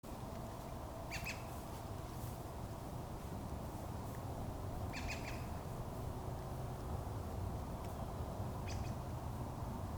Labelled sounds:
Black-throated Thrush (Turdus atrogularis)
- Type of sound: call, song
- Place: Surgutsky District, Khanty-Mansiyskiy avtonomnyy okrug, Russian Federation
- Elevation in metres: 70
- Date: 2018-05-25 14:30